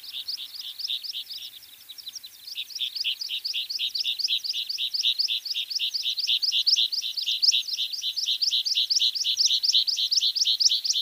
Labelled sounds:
Buff-bellied Pipit (Anthus rubescens)